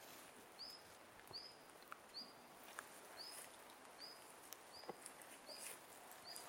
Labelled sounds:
Red-flanked Bluetail (Tarsiger cyanurus)
- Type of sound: call
- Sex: male
- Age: adult
- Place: Sieradz, Powiat sieradzki, Łódzkie, Poland
- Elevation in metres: 130
- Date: 2020-11-29 08:30